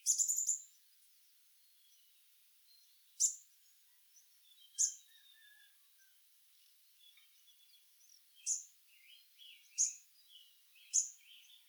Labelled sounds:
Black-throated Sunbird (Aethopyga saturata)
- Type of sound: call